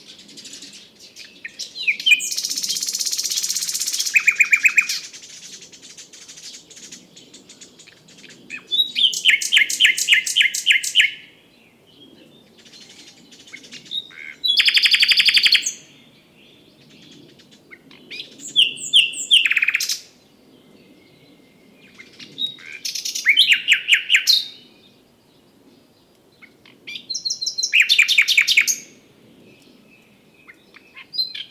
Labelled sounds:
Common Nightingale (Luscinia megarhynchos)
- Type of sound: song